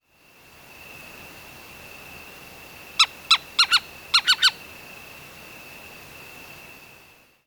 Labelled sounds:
Little Owl (Athene noctua)
- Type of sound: call
- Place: Marjal dels Moros (Sagunt), Valencia, Comunidad Valenciana, Spain
- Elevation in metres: 0
- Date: 2020-06-11 01:18
- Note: Entorno de campos abandonados en el perímetro del marjal